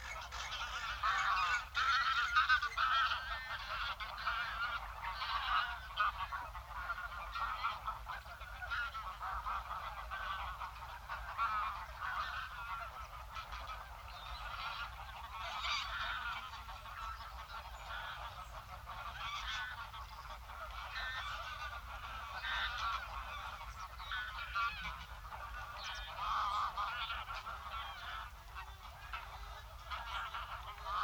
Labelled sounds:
Greylag Goose (Anser anser)